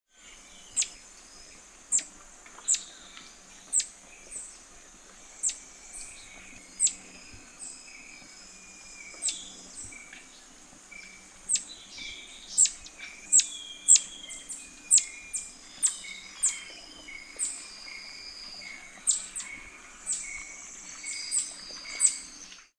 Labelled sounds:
Emerald Tanager (Tangara florida)
- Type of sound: call
- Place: La Union Road, 6.5 km NW of Alto Tambo, Esmeraldas, Ecuador
- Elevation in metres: 650
- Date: 2012-02-20 9:15